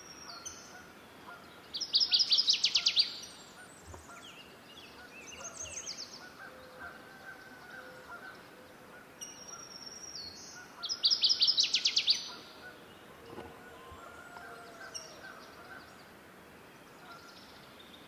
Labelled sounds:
Northern Waterthrush (Parkesia noveboracensis)
- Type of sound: song